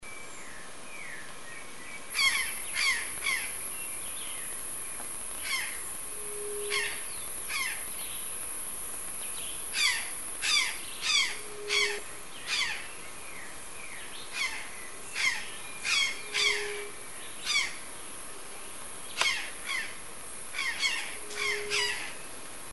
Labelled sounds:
Azure Jay (Cyanocorax caeruleus)
- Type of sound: song
- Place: Caxias do Sul, Rio Grande do Sul, Brazil
- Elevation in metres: 780
- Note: secondary forest of Araucaria angusifolia